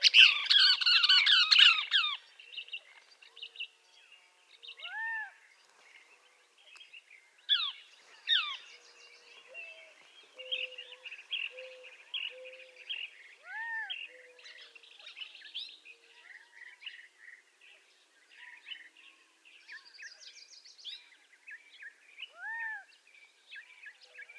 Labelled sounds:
Cassin's Kingbird (Tyrannus vociferans)
- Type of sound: call